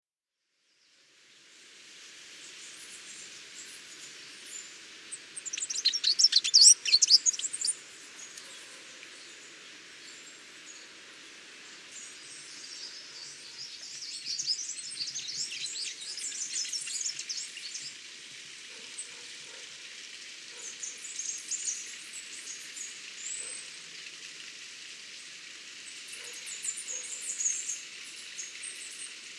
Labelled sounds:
Yellow-thighed Finch (Pselliophorus tibialis)
- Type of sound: interaction call
- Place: Mirador de Quetzales, km70 Cerro de la Muerte, San José, Costa Rica
- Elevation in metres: 2750
- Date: 2010-03-18 07:00